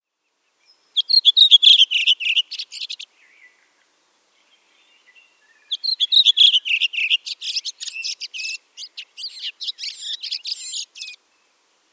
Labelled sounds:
Redwing (Turdus iliacus)
- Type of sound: song
- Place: Håa, Levanger, Nord-Trøndelag, Norway
- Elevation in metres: 10
- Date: 2018-04-30 07:00